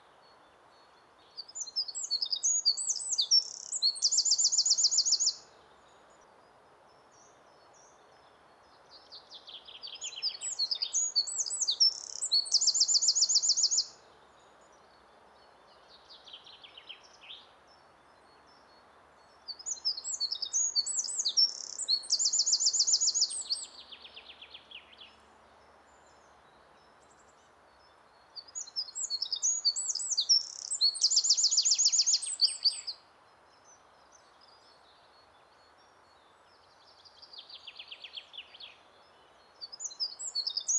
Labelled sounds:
Eurasian Wren (Troglodytes troglodytes)
- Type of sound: song
- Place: Hattem, Hattem, Gelderland, Netherlands
- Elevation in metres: 20
- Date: 2017-03-22 08:21